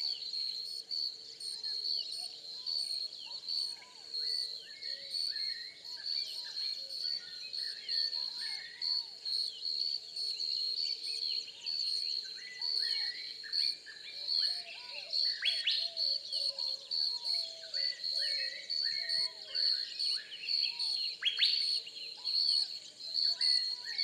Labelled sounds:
Rufous-backed Thrush (Turdus rufopalliatus)
- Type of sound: song